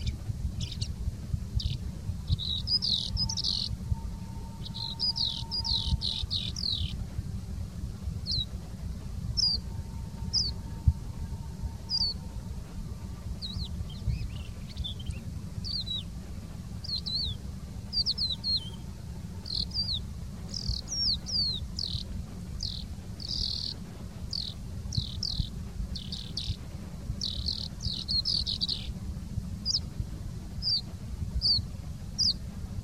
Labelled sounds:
Sand Lark (Alaudala raytal)
- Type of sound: call